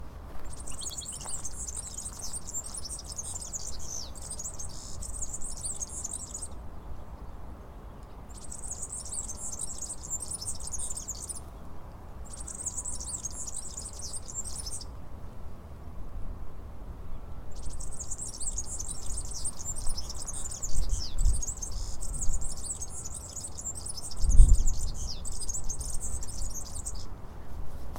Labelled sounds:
European Serin (Serinus serinus)
- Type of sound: song
- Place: El Tarragonès (near Vila-seca), Tarragona, Catalunya, Spain
- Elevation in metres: 30
- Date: 2021-03-29 12:00